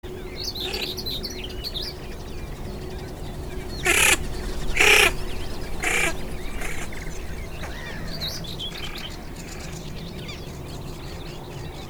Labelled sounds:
Common Pochard (Aythya ferina)
- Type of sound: alarm call, flight call
- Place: Poretskiy rayon, Chuvashia, Russian Federation
- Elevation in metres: 80
- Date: 2016-05-17 04:00